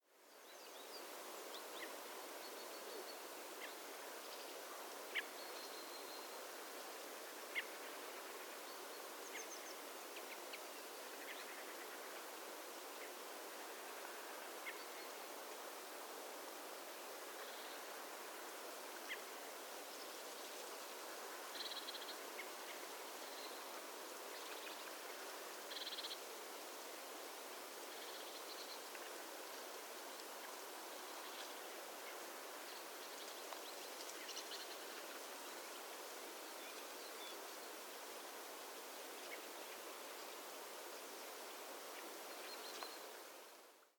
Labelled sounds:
Eurasian Three-toed Woodpecker (Picoides tridactylus)
- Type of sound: call
- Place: Robertsfors Ö, Robertsfors Municipality, Västerbottens län, Sweden
- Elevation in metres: 0
- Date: 2019-10-06 06:30